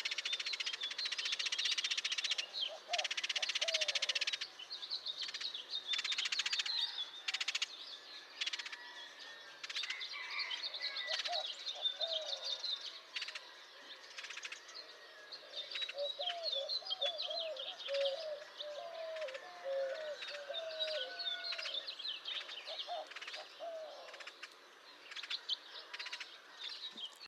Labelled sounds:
Hooded Oriole (Icterus cucullatus)
- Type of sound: call